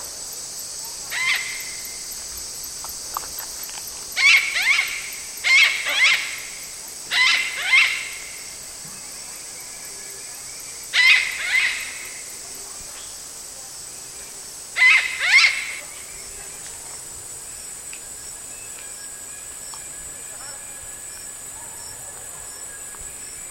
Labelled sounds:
Eclectus Parrot (Eclectus roratus)
- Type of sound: call
- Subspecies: vosmaeri
- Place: Weda, Central Halmahera, North Maluku, Indonesia
- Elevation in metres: 200
- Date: 2013-09-15 12:30